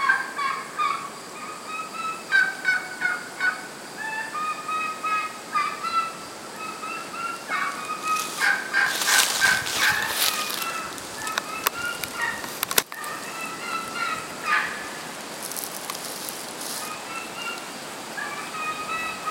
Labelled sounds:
Wild Turkey (Meleagris gallopavo)
- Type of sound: alarm call